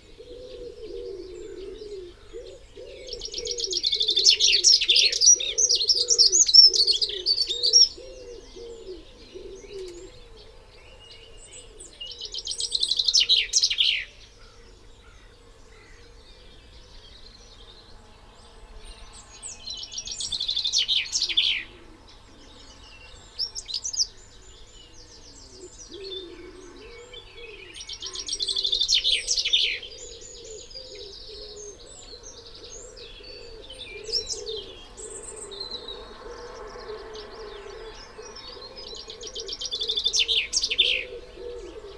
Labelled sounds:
Common Chaffinch (Fringilla coelebs)
- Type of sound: song